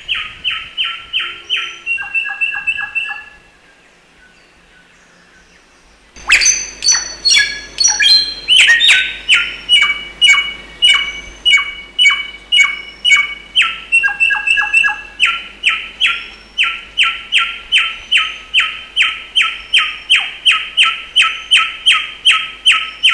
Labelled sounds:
Bare-throated Whistler (Pachycephala nudigula)
- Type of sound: song